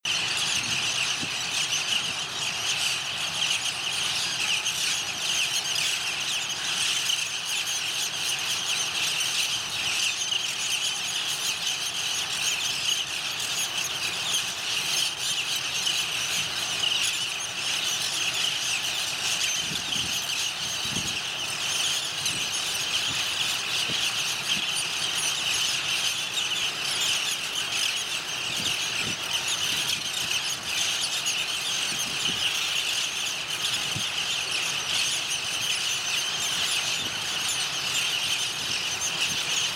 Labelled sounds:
Antarctic Tern (Sterna vittata)
- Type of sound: call, flight call
- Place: Bird Island, South Africa
- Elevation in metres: 10
- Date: 2015-08-13 18:00
- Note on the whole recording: 'Roar' of sound coming from a roost of approximately 3000 individuals